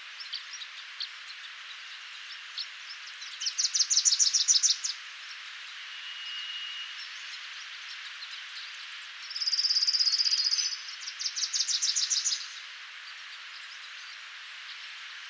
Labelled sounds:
Red Crossbill (Loxia curvirostra)
- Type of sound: call